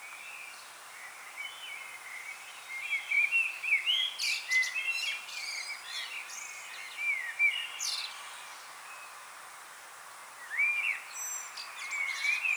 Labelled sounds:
Common Blackbird (Turdus merula)
- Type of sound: song